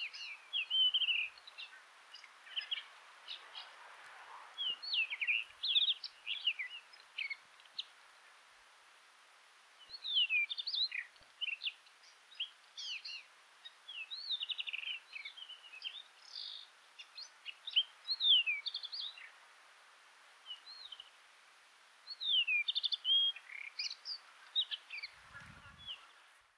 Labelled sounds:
Black Scrub Robin (Cercotrichas podobe)
- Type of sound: song